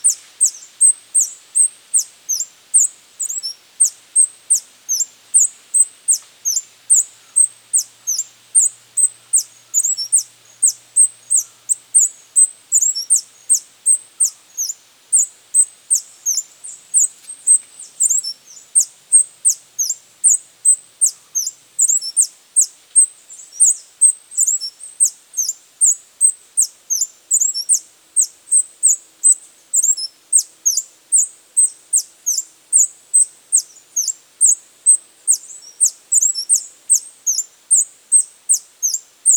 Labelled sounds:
Stripe-throated Hermit (Phaethornis striigularis)
- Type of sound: song